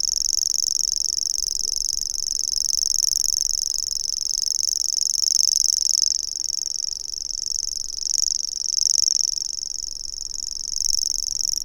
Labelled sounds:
Common Grasshopper Warbler (Locustella naevia)
- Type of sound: song